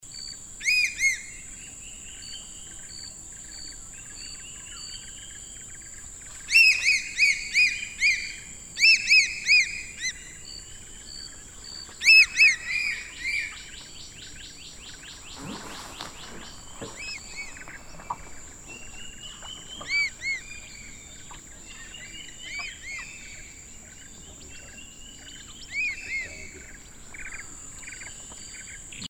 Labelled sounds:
Crested Serpent Eagle (Spilornis cheela)
- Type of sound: call
- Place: Lower Kinabatangan River, Sabah, Borneo, Malaysia
- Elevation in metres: 15
- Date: 2009-03-06 17:50
- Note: Two birds chasing each other along the main river, between Tenegang and Menanggol sidearms. Recorded from a boat